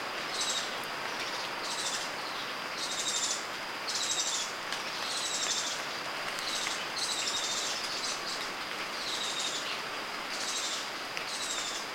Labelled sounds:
Yunnan Fulvetta (Alcippe fratercula)
- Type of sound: call